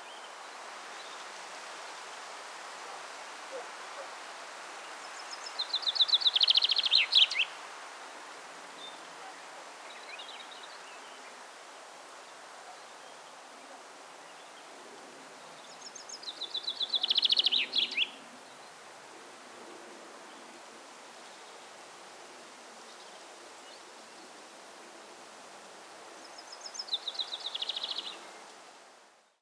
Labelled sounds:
Common Chaffinch (Fringilla coelebs)
- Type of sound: song